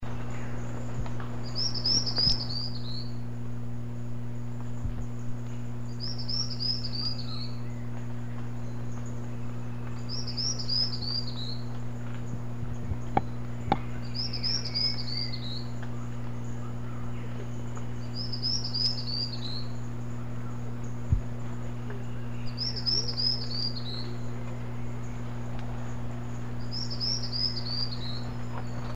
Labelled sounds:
Squamate Antbird (Myrmoderus squamosus)
- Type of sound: song
- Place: Serra do Mar National Park - Santa Virginia - Sao Paulo State, Brazil
- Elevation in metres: 1000
- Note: espontaneus vocalization